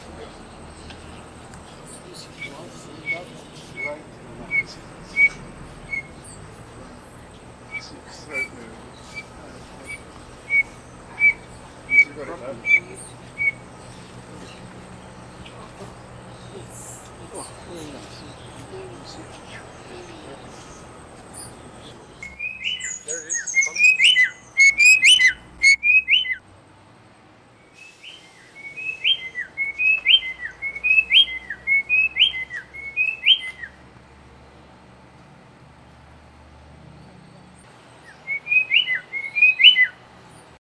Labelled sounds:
Stripe-breasted Wren (Cantorchilus thoracicus)